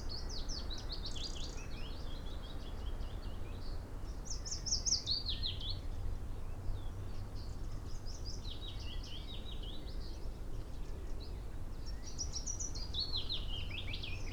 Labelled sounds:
Willow Warbler (Phylloscopus trochilus)
- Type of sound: song